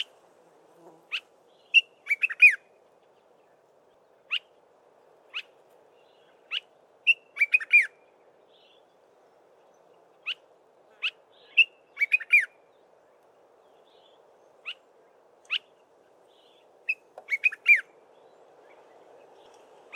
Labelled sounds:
Dark-capped Bulbul (Pycnonotus tricolor)
- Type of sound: song